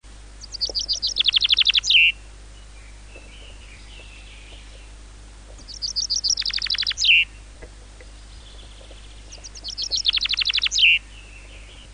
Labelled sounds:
Common Chaffinch (Fringilla coelebs)
- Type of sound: song
- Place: Valado dos Frades, Nazaré, Leiria District, Portugal
- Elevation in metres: 20
- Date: 2012-03-05 08:30